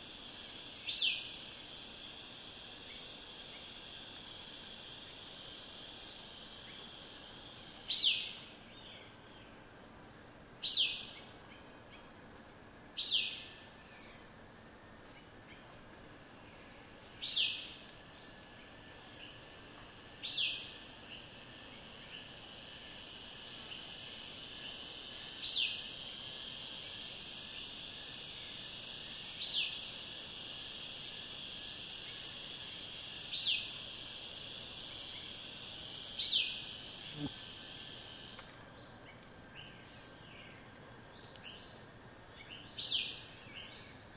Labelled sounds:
White-winged Cuckooshrike (Edolisoma ostentum)
- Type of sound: call